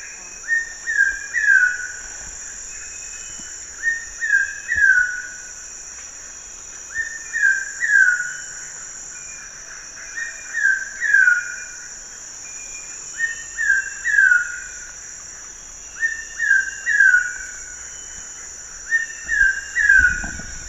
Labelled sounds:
Olive Long-tailed Cuckoo (Cercococcyx olivinus)
- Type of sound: call